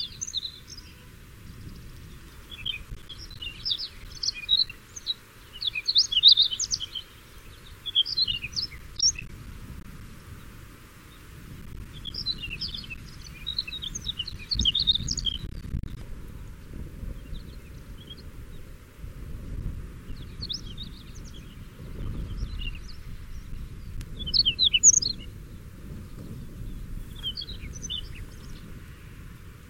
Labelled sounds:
Chinese Rubythroat (Calliope tschebaiewi)
- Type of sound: song